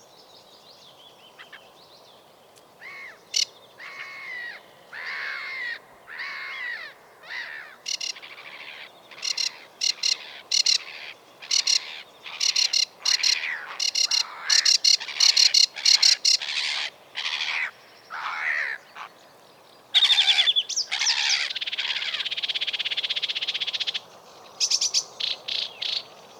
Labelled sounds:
Sedge Warbler (Acrocephalus schoenobaenus)
- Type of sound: song